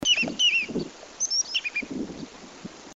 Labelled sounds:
Common Redshank (Tringa totanus)
- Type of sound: alarm call
- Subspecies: totanus
- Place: Oued Noun, Guelmim, Morocco
- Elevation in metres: 50
- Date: 2008-09-17
- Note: A single bird spooked from the edge of the wadi